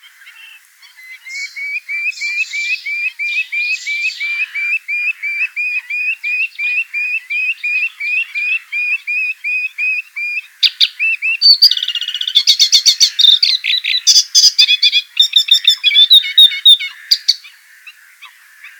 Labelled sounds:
Moustached Warbler (Acrocephalus melanopogon)
- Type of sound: song
- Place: Vauvert, Gard, Occitanie, France
- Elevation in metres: 0
- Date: 2017-03-21 05:00